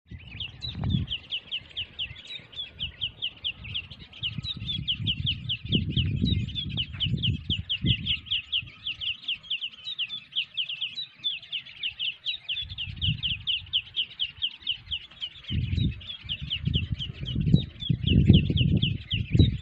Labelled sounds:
Scarlet-chested Sunbird (Chalcomitra senegalensis)
- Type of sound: call
- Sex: female, male
- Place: Mandegee farm, oloitoktok, Kenya
- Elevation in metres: 1500
- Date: 2021-10-23 16:17
- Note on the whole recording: 3 females and two males ontop of a bush